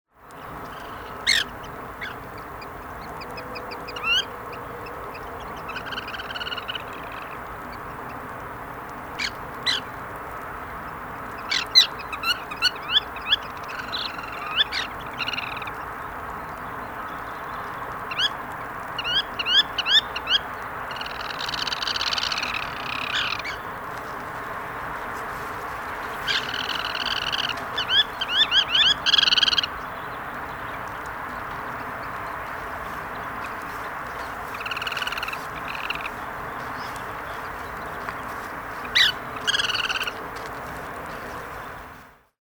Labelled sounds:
Black Turnstone (Arenaria melanocephala)
- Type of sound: call
- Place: Fiesta Island, San Diego, California, United States
- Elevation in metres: 0
- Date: 2022-01-12 11:52
- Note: various calls from flock